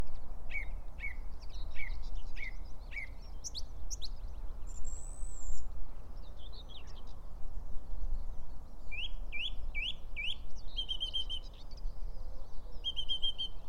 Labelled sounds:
Song Thrush (Turdus philomelos)
- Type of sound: song
- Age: adult
- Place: Great Britain (near Dinnington), South Yorkshire, England, United Kingdom
- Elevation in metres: 120
- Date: 2020-04-26 07:30